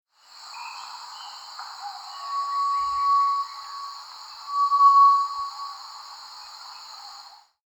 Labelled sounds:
White-throated Tinamou (Tinamus guttatus)
- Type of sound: song
- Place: Reserva Natural Palmarí, Río Javarí, Amazonas, Brazil
- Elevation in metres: 50
- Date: 2010-08-11 7:00